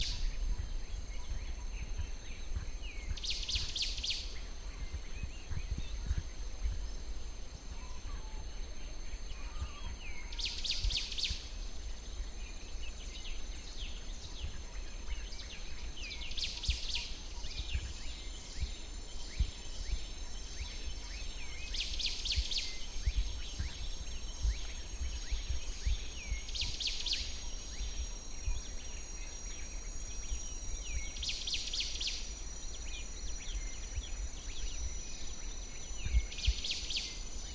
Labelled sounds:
Cinnamon Bracken Warbler (Bradypterus cinnamomeus)
- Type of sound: call
- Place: Itombwe Mountains, Kangala Forest, Congo (Democratic Republic)
- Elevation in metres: 2450
- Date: 2012-04-10
- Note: Natural vocalization. Seen. Different individual than other B. cinnamomeus recordings from same date and location